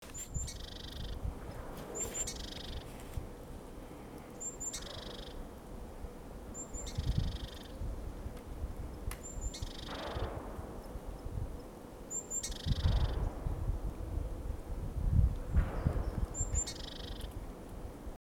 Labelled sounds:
Great Tit (Parus major)
- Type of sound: imitation, song
- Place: Dubna, Gorod Dubna, Moskovskaya oblast', Russian Federation
- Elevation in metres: 130
- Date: 2023-03-01 9:49
- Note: Sounds like an attempt at mimicking blue tit's song